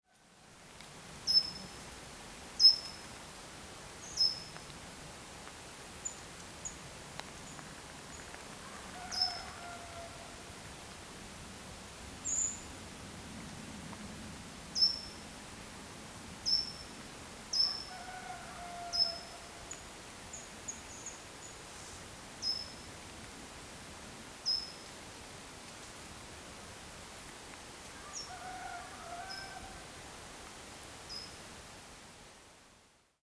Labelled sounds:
Short-toed Treecreeper (Certhia brachydactyla)
- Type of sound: call
- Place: Naturpark Stromberg-Heuchelberg, Baden-Württemberg, Germany
- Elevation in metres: 320
- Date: 2015-10-18
- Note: Late morning, deciduous forest